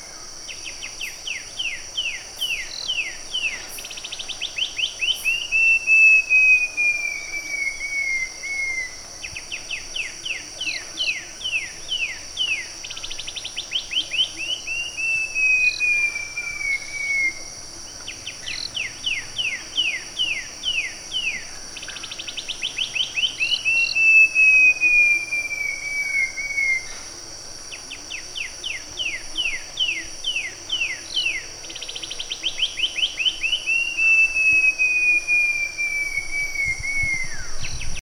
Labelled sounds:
Short-tailed Babbler (Pellorneum malaccense)
- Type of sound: song